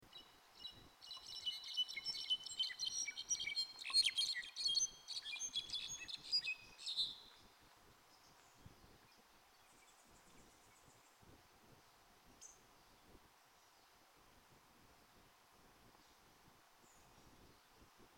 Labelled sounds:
Brown-backed Solitaire (Myadestes occidentalis)
- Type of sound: call, song
- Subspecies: occidentalis
- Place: Localidad Camino El Polvorín, Mexico
- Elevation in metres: 2100
- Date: 2021-10-10 08:00